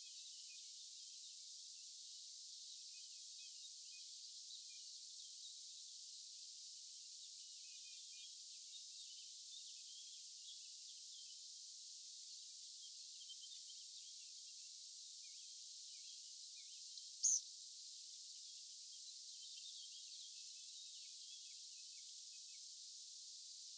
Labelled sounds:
Tree Pipit (Anthus trivialis)
- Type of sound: flight call